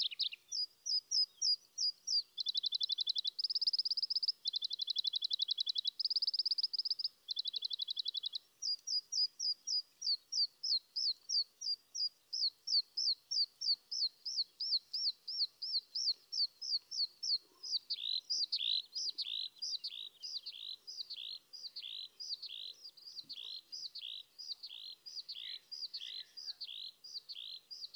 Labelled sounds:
Oriental Skylark (Alauda gulgula)
- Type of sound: song